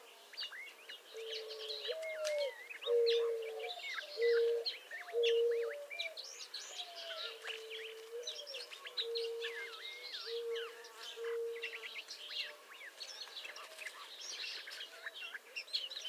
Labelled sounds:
Curve-billed Thrasher (Toxostoma curvirostre)